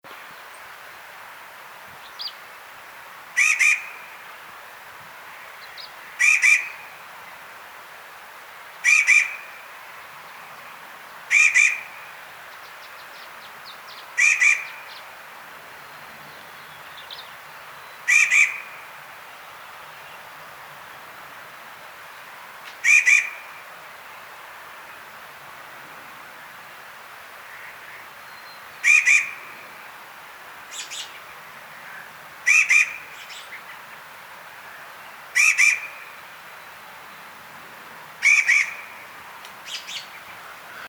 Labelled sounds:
Clark's Nutcracker (Nucifraga columbiana)
- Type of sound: call
- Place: Spring Creek, Elko County, Nevada, United States
- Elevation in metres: 2900
- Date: 2017-07-19 11:00
- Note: About 40ft above me in the top of a Whitebark pine. Many other Clark's Nutcrackers nearby foraging